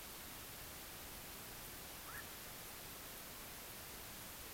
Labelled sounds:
Black-crowned Night Heron (Nycticorax nycticorax)
- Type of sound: nocturnal flight call
- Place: EIN Alta Garrotxa - Puig de les Bruixes, Spain
- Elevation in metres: 1300
- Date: 2020-08-31 05:05
- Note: NFCGarrotxa2020. AM4. No sound filtering or any other modifications. Habitat: Mountain pass in open mixed eurosiberian forest